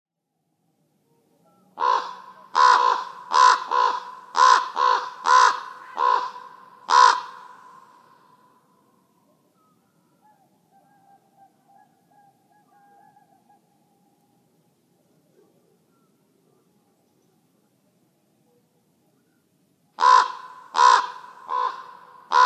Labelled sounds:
Northern Raven (Corvus corax)
- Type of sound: call
- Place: Saunja, Noarootsi Parish, Lääne maakond, Estonia
- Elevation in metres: 0
- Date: 2017-03-11 14:52
- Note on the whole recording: Pair in nesting area. Recorded from webcam White-tailed eagle (Merikotkas) Saunja bay, Lääne County, Estonia